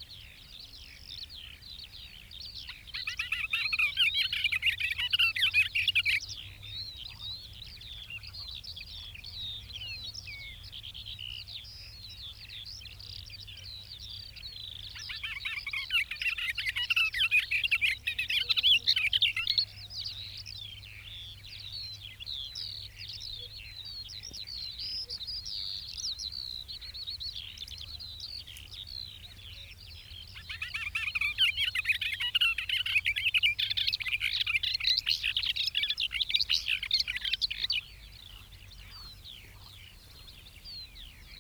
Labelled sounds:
Booted Warbler (Iduna caligata)
- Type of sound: song